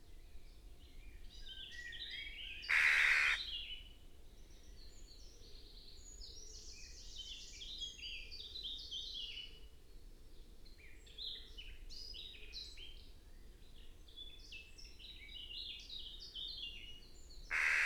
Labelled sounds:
Western Jackdaw (Coloeus monedula)
- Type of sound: call
- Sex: male
- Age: juvenile
- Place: Ryedale District (near West Heslerton), North Yorkshire, England, United Kingdom
- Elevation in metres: 160
- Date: 2015-06-10 07:20
- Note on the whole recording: Juvenile jackdaw calls ... not filtered ... parabolic